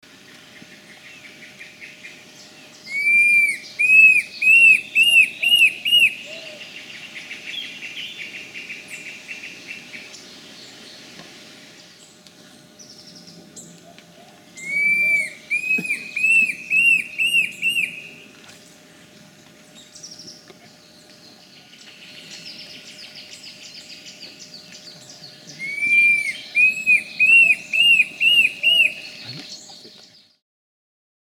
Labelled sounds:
Tufted Antshrike (Mackenziaena severa)
- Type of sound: song
- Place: Intervales State Park, Sao Paolo, Brazil
- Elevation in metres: 850
- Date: 2015-10-03 09:30
- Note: Singing from low bushes